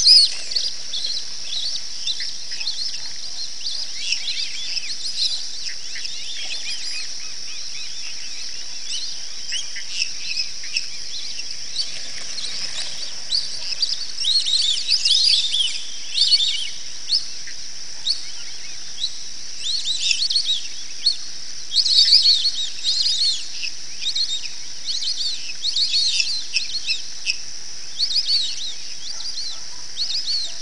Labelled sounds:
White-faced Whistling Duck (Dendrocygna viduata)
- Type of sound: song